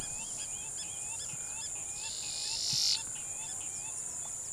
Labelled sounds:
Red-chested Flufftail (Sarothrura rufa)
- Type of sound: call
- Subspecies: bonapartii
- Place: Marais littoraux de Koba, Guinea
- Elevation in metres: 0
- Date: 2022-05-14 08:00
- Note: To my knowledge, first record of the species in Guinea. At least 5 individuals were heard in the only truly humid sector of the polder. Open marsh with dense vegetation